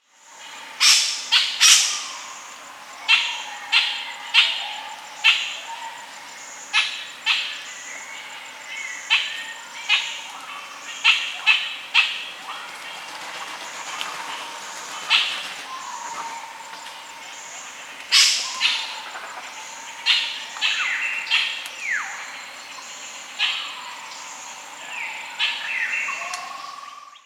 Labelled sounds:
Puff-throated Bulbul (Alophoixus pallidus)
- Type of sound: call
- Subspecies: isani
- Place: near Pha Kluay Mai Campground, Khao Yai National Park, Nakhon Ratchasima, Thailand
- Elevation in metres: 700
- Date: 2016-04-26 08:30